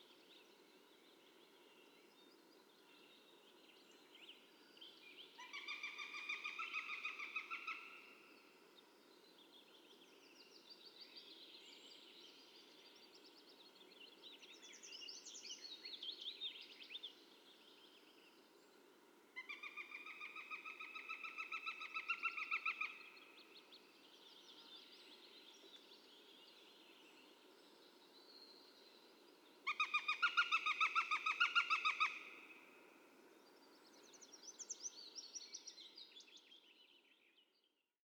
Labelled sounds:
Northern Goshawk (Accipiter gentilis)
- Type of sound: call